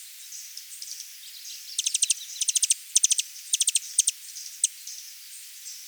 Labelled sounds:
White-eared Hummingbird (Basilinna leucotis)
- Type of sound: call, song
- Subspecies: leucotis
- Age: adult
- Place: Tepenahuac Milpa Alta, Mexico
- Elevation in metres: 2600
- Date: 2020-09-16 07:30
- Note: mic parabólico MA1Len 13" en tascam DR-40X